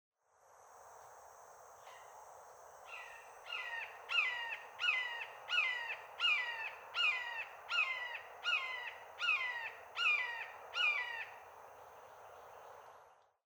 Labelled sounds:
Red-shouldered Hawk (Buteo lineatus)
- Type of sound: flight call
- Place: Oak Hammock Trail, Merritt Island NWR, Brevard County, Florida, United States
- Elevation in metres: 0
- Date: 2013-09-25 07:51